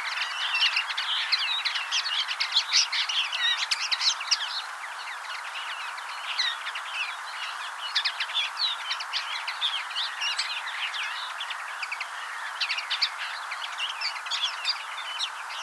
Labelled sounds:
Common Linnet (Linaria cannabina)